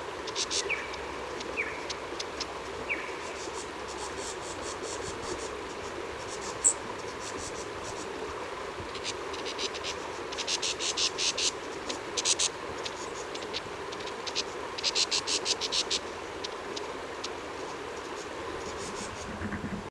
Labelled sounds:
Tasmanian Scrubwren (Sericornis humilis)
- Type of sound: call